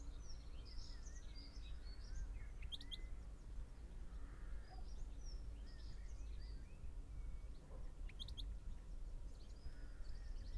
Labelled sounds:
European Goldfinch (Carduelis carduelis)
- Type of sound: call, flight call
- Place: Ryedale District (near West Heslerton), North Yorkshire, England, United Kingdom
- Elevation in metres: 170
- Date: 2016-04-12 08:50
- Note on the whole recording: Goldfinch calls ... not filtered ... parabolic ... background noise